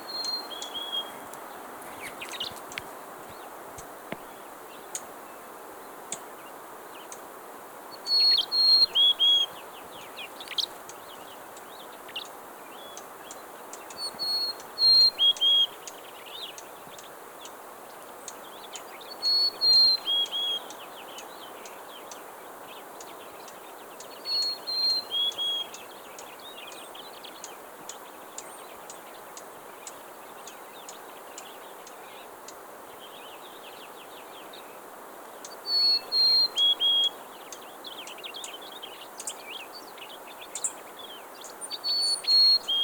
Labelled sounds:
Mountain Chickadee (Poecile gambeli)
- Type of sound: song